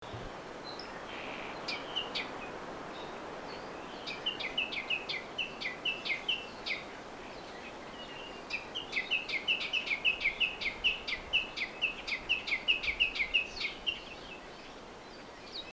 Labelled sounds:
Japanese Bush Warbler (Horornis diphone)
- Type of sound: call
- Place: Waikamoi Reserve, Haleakala, Maui Island, Hawaii, United States
- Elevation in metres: 1850
- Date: 2010-06-21 10:00
- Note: Introduced on Hawaii. Not sure about the subspecies. Common by voice